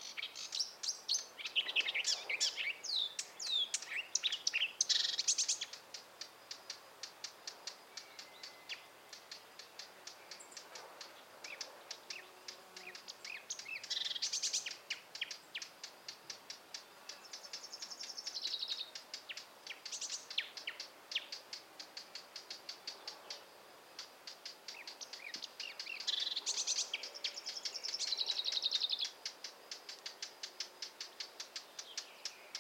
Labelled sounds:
Marsh Warbler (Acrocephalus palustris)
- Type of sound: song